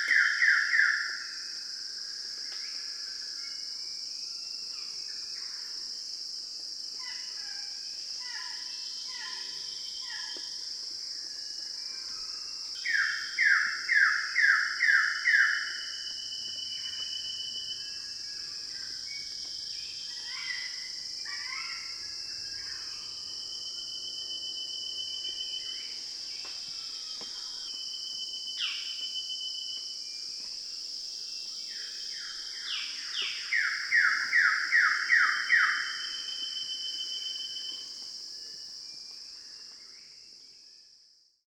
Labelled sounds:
Wilson's Bird-of-paradise (Diphyllodes respublica)
- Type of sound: song